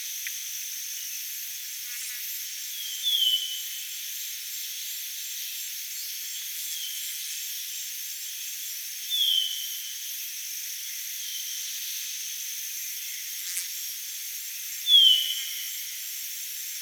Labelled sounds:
Waller's Starling (Onychognathus walleri)
- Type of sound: song